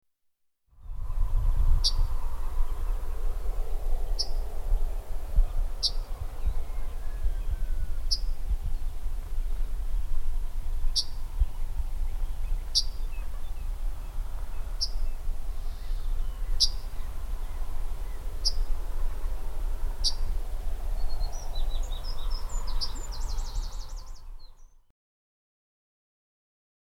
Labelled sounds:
Yellowhammer (Emberiza citrinella)
- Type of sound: call, contact call perched
- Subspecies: citrinella
- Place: United Kingdom Lynn Point, Kings Lynn, Norfolk, United Kingdom
- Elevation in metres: 4